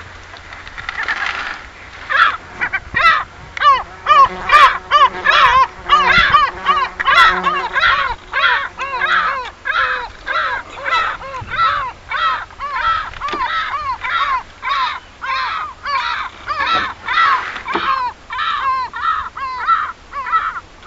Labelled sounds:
Caspian Gull (Larus cachinnans)